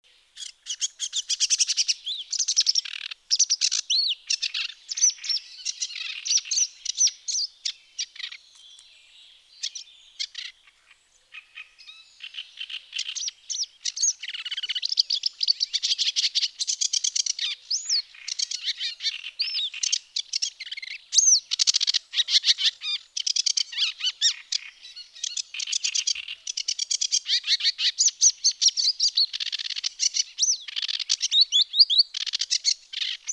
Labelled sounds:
Sedge Warbler (Acrocephalus schoenobaenus)
- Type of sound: song
- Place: Klesiv, Sarnens'kyi district, Rivnens'ka oblast, Ukraine
- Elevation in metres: 150
- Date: 2015-05-03 9:00